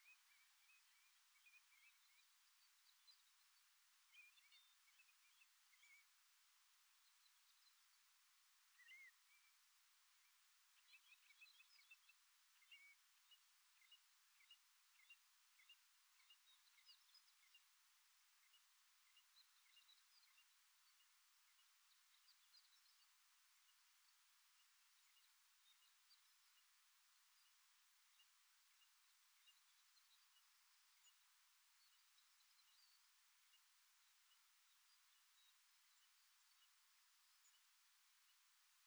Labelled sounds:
American Golden Plover (Pluvialis dominica)